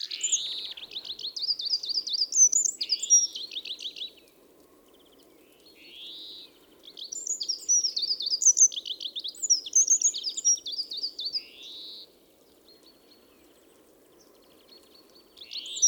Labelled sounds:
Dunnock (Prunella modularis)
- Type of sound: song
- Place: Helgøya, Ringsaker, Hedmark, Norway
- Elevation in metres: 280
- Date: 2023-04-07 11:35